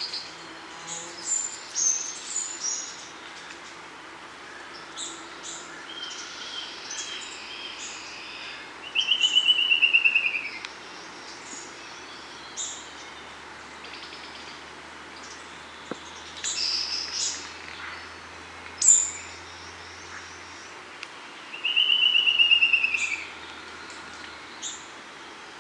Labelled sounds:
Rufous-backed Antvireo (Dysithamnus xanthopterus)
- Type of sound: song